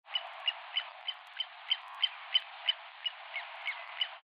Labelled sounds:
Little Ringed Plover (Charadrius dubius)
- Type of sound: alarm call
- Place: South Korea Geum Estuary, South Korea
- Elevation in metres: 0
- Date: 2008-05-13 11:00